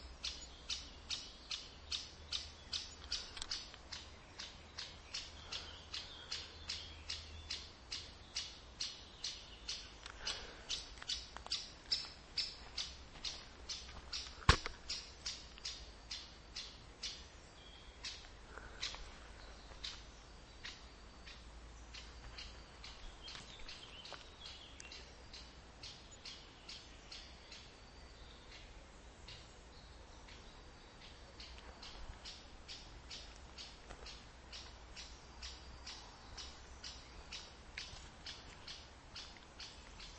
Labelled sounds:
Great Spotted Woodpecker (Dendrocopos major)